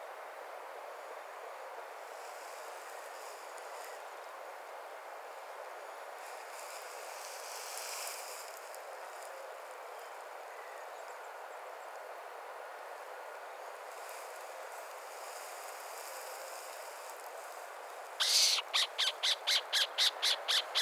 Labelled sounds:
Burrowing Owl (Athene cunicularia)
- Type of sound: alarm call